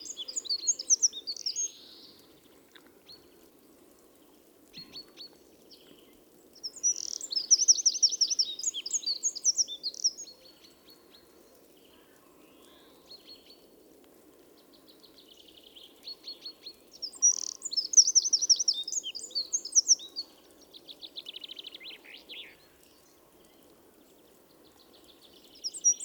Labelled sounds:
Dunnock (Prunella modularis)
- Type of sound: song